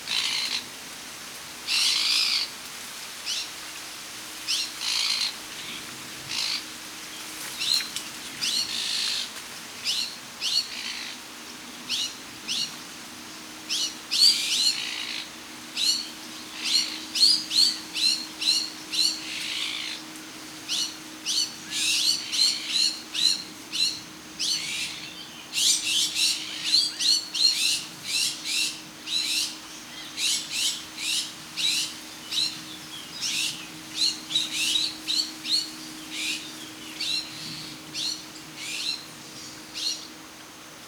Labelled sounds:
Iberian Magpie (Cyanopica cooki)
- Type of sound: begging call, call
- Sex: female, male
- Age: juvenile
- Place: Santiago (near Tavira), Tavira, Faro, Portugal
- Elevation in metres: 10
- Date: 2019-07-12 11:06